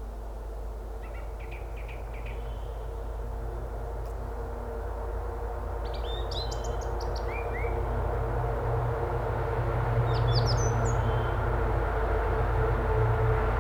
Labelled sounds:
Song Thrush (Turdus philomelos)
- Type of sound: song